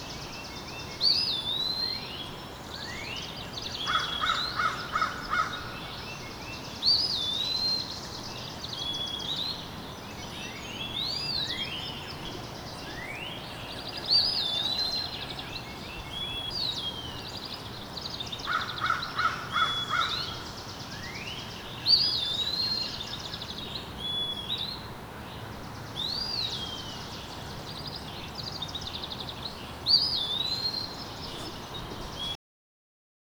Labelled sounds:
Eastern Wood Pewee (Contopus virens)
- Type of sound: song